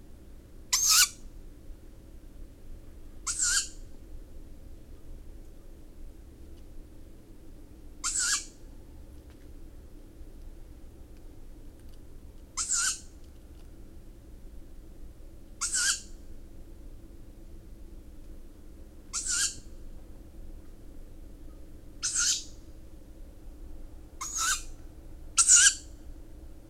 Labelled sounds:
Tawny Owl (Strix aluco)
- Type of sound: begging call